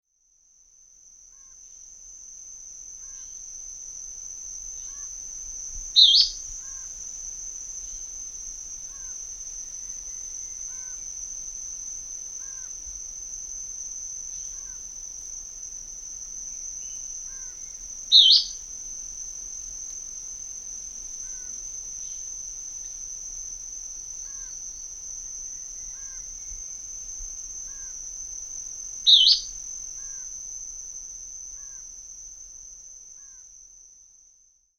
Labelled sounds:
Greenish Elaenia (Myiopagis viridicata)
- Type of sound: song?
- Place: Anita Garibaldi - Santa Catarina, Brazil
- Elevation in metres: 885
- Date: 2012-02-01 09:28